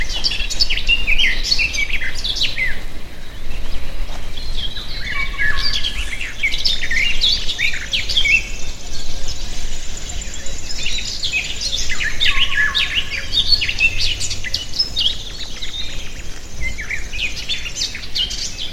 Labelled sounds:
Barred Warbler (Curruca nisoria)
- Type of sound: song
- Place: Gmina Białowieża (near Białowieża), hajnowski, podlaskie, Poland
- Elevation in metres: 160
- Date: 2015-05-12 06:00